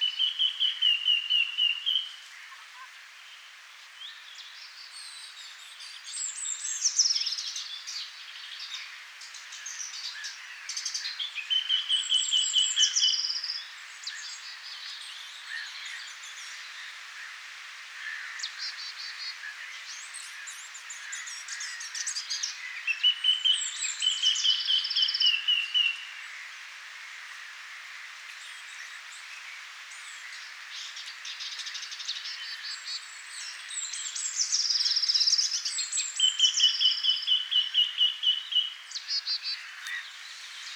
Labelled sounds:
Eurasian Blackcap (Sylvia atricapilla)